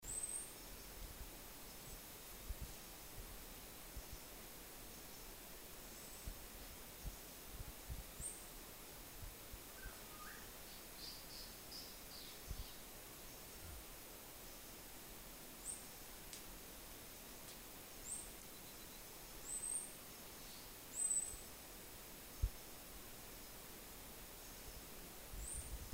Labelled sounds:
Golden-breasted Fruiteater (Pipreola aureopectus)
- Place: between Minca and RNA El Dorado, Sierra de Santa Marta, Magdalena, Colombia
- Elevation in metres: 1900
- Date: 2010-01-16 10:15